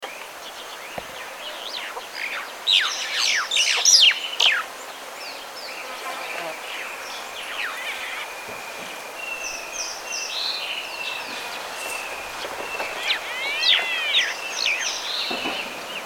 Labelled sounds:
White-browed Sparrow-Weaver (Plocepasser mahali)
- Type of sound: song
- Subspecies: pectoralis
- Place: Liwonde NP southern area, Machinga, Southern Region, Malawi
- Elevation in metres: 480
- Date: 2015-12-05 04:39